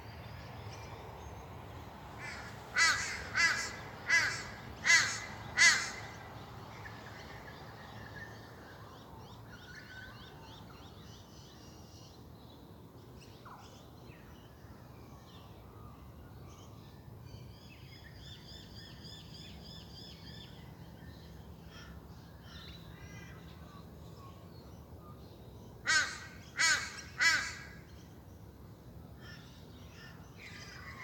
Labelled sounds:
Torresian Crow (Corvus orru)
- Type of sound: call